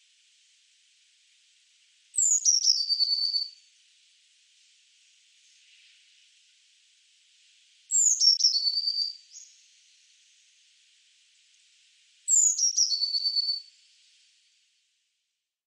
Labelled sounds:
Eurasian Blue Tit (Cyanistes caeruleus)
- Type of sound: song